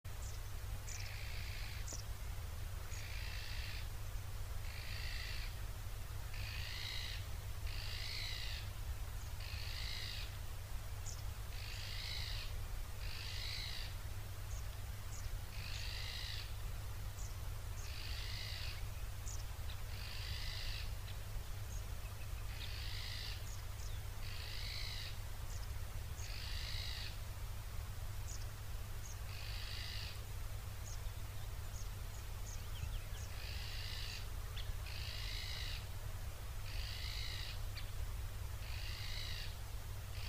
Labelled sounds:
Iberian Magpie (Cyanopica cooki)
- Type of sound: call
- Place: río jándula, sierra de andújar, jaén, andalucía, Spain
- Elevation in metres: 240
- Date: 2017-11-23
- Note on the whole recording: Grabado en un bosque mixto de encinas y pinos que rodea un río caudaloso